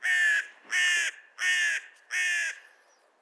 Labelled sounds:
Hooded Crow (Corvus cornix)
- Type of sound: call
- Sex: female
- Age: adult
- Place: Berlin-Kreuzberg, Mariannenplatz, Germany
- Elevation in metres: 40
- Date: 2023-09-25 06:54
- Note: Hooded crow (Corvus cornix): A female Hooded crow ("Patna") greets. Urban park enviroment with maple, poplar, basswood and plane trees, and also some bushes and lawns. OM System LS-P5; Gain: 16 dB; NR: -12 dB; SNR-Quality: B (49 dB ISO / ITU). Weather: 13° C, no wind, cloudless sky